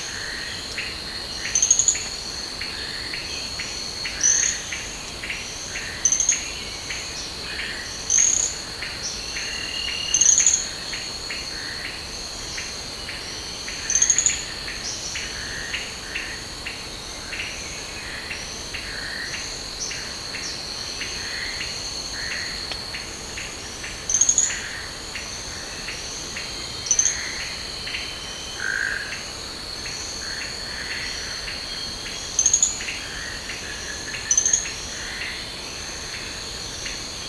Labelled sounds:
Placid Greenbul (Phyllastrephus placidus)
- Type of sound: call